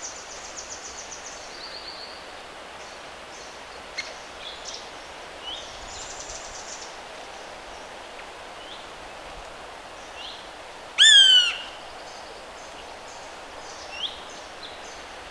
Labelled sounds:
Lesser Yellownape (Picus chlorolophus)
- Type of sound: call